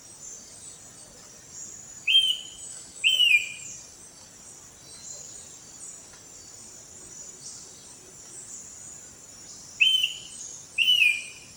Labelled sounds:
Chestnut-backed Antbird (Poliocrania exsul)
- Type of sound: call
- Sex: male
- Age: adult, juvenile
- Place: Pipeline Road, Soberania National Park, Panama
- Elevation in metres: 70
- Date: 2020-06-02 06:43